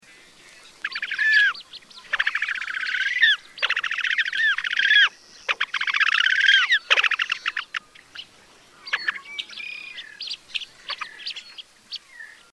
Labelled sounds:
Horned Grebe (Podiceps auritus)
- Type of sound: call
- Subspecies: cornutus
- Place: Burke County prairie potholes, North Dakota, United States
- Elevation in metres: 750
- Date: 2012-06-08 10:00
- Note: calls from a pair of birds as one of the pair swam up to the other which was sitting on a nest near a road, on a medium sized prairie pothole